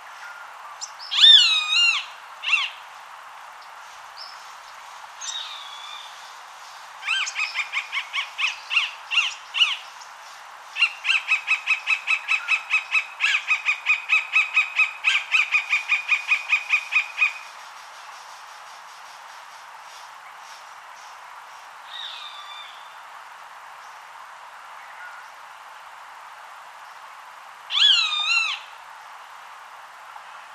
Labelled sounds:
Roadside Hawk (Rupornis magnirostris)
- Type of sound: call